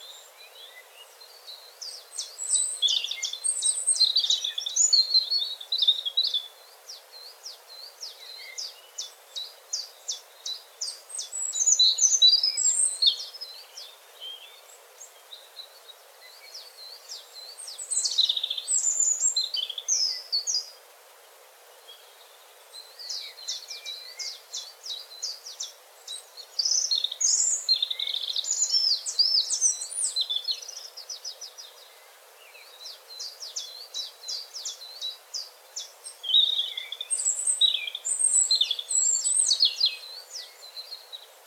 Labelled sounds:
European Robin (Erithacus rubecula)